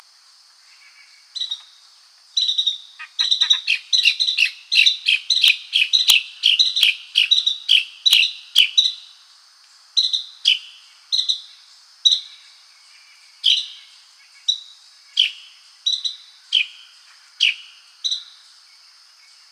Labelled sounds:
Carolina Wren (Thryothorus ludovicianus)
- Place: Hendrix Habitat - Fairview, Williamson County, Tennessee, United States
- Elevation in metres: 260
- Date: 2020-09-25 07:30